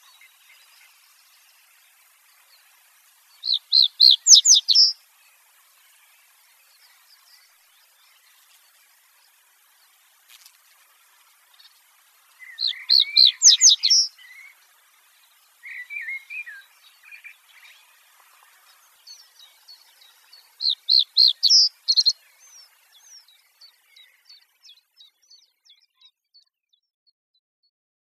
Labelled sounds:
Common Reed Bunting (Emberiza schoeniclus)